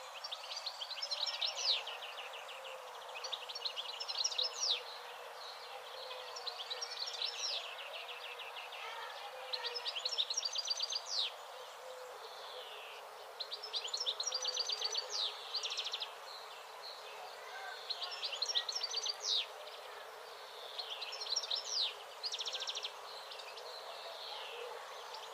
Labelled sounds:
European Goldfinch (Carduelis carduelis)